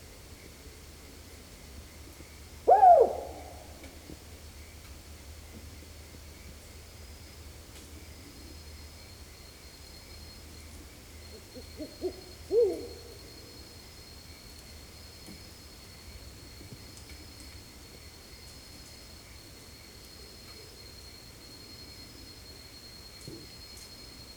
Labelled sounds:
Black-banded Owl (Strix huhula)